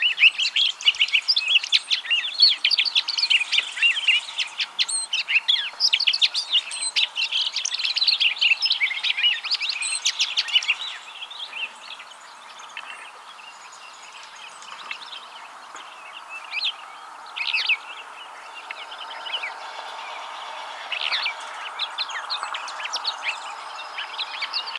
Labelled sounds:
Cassin's Finch (Haemorhous cassinii)
- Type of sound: song